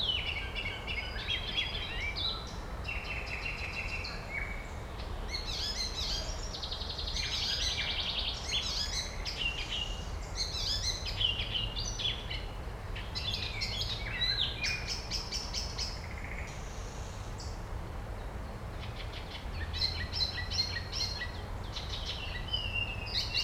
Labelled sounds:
Icterine Warbler (Hippolais icterina)